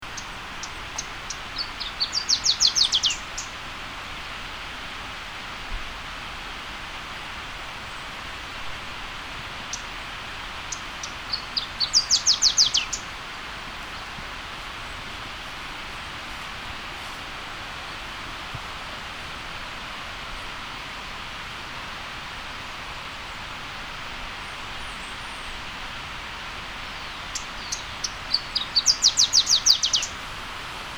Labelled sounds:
Black-crested Warbler (Myiothlypis nigrocristata)
- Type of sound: song
- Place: La Granja minecamp, Chotas, Cajamarca, Peru
- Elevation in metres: 2200
- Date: 2008-08-04 9:45